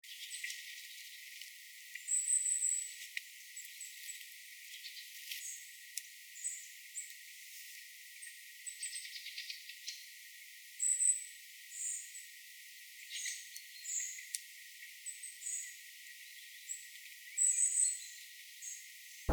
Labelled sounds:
Goldcrest (Regulus regulus)
- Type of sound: call
- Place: Cheboksary, gorod Cheboksary, Республика Чувашская - Чувашия, Russian Federation
- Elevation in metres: 190
- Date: 2016-10-05 09:30